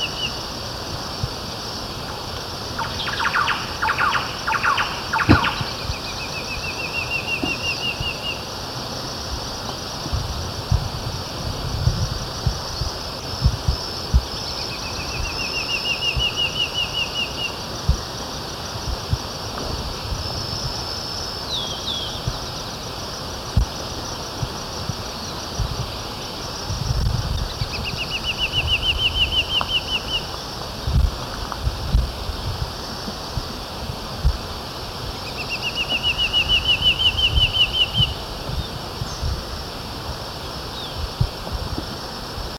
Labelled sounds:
Yellow-cheeked Becard (Pachyramphus xanthogenys)
- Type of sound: song